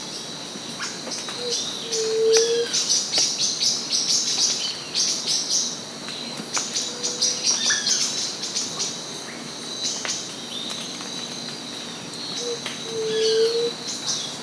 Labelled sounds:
White-tipped Dove (Leptotila verreauxi)
- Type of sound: song
- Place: Sani Lodge, Sucumbíos, Ecuador
- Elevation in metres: 240
- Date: 2019-06-01 07:00